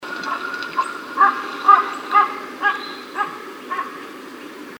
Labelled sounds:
Ring-necked Duck (Aythya collaris)
- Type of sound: flight call
- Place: Broad River Waterfowl Area, South Carolina, United States
- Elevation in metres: 80
- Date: 2007-03-10 11:00